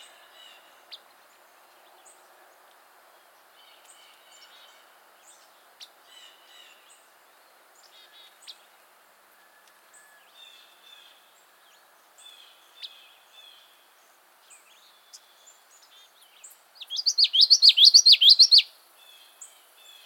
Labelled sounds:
Common Yellowthroat (Geothlypis trichas)
- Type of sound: song